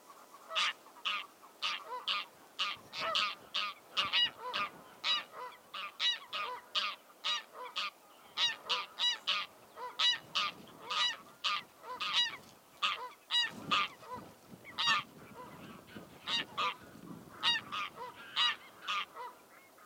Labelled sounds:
Greylag Goose (Anser anser)
- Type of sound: call
- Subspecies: anser
- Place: Benschop, Lopik, Utrecht, Netherlands
- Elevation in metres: 0
- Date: 2020-03-26 16:30
- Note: A pair calling. The male started and the female started later. The female gave the high-pitched call